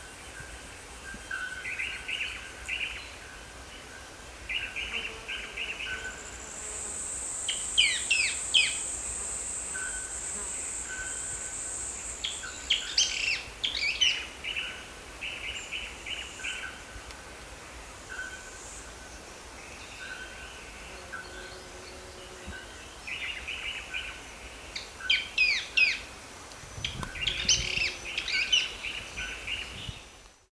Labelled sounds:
Serra do Mar Tyrant-Manakin (Neopelma chrysolophum)
- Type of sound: song